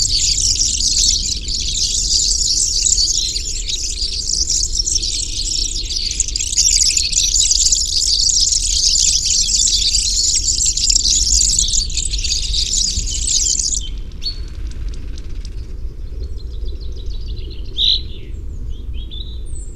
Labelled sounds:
Corn Bunting (Emberiza calandra)